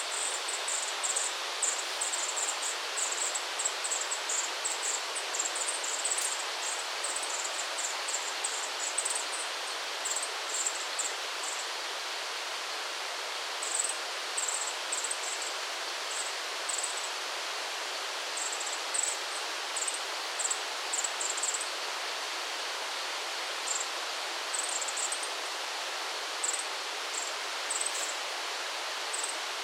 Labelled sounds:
Spectacled Tetraka (Xanthomixis zosterops)